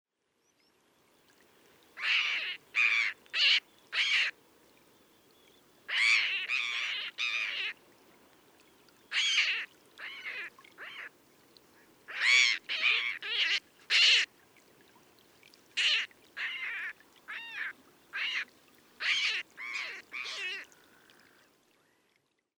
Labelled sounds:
Black-headed Gull (Chroicocephalus ridibundus)
- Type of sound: call
- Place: Hyllekrog, Denmark
- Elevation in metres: 0
- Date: 2010-08-17 19:43